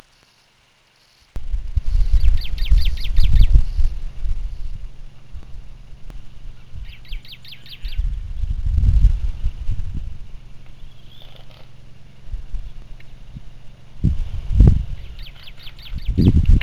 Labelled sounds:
Canyon Towhee (Melozone fusca)
- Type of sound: song
- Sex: male
- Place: Aldo Leopold Vista, Grant County, New Mexico, United States
- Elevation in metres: 1600
- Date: 2010-08-09 09:00